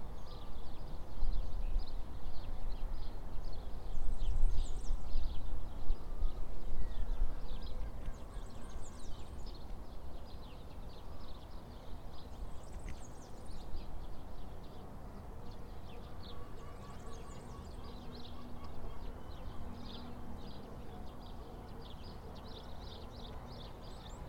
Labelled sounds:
European Serin (Serinus serinus)
- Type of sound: song